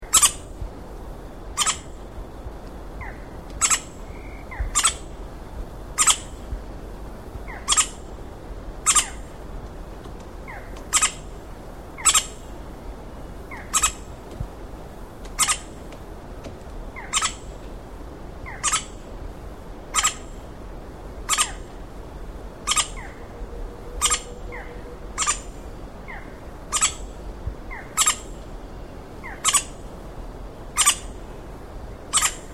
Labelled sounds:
Crimson-crested Woodpecker (Campephilus melanoleucos)
- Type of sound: alarm call
- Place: La Yunga; on road Vallegrande - Masicurí, Santa Cruz, Bolivia
- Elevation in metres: 1450
- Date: 1993-02-07 18:50